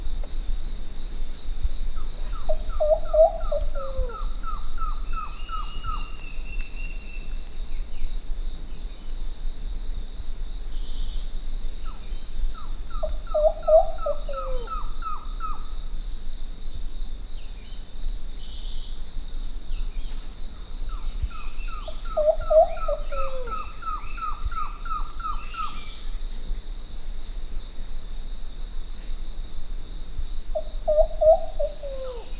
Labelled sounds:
Plumbeous Pigeon (Patagioenas plumbea)
- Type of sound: song
- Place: Bandeira, Minas Gerais, Brazil
- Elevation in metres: 400
- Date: 2016-09-19 08:00